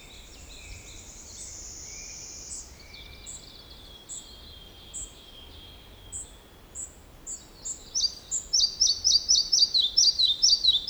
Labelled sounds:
Red-breasted Flycatcher (Ficedula parva)
- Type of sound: song